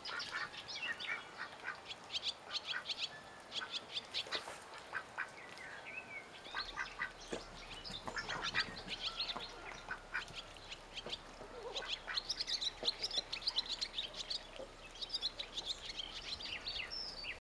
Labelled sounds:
Barn Swallow (Hirundo rustica)
- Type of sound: song